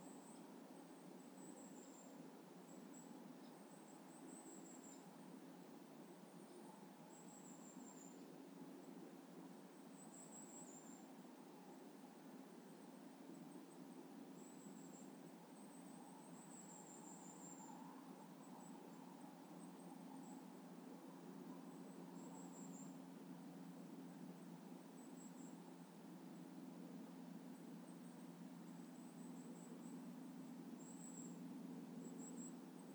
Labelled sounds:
Goldcrest (Regulus regulus)
- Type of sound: call